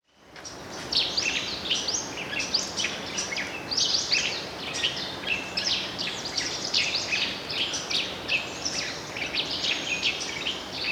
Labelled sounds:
Yellow-throated Sparrow (Gymnoris xanthocollis)
- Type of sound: song
- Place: Bardiya National Park, Bardiya, Lumbini Province, Nepal
- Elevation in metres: 170
- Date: 2023-02-27 08:30